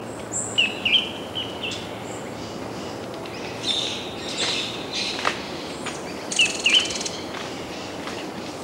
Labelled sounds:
Ferruginous Antbird (Drymophila ferruginea)
- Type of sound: song
- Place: Itatiaia National Park, Rio de Janeiro, Brazil
- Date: 2004-07-30 08:00
- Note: ID certainty 100%. (Archiv. tape 327 side B track 22 seq. B)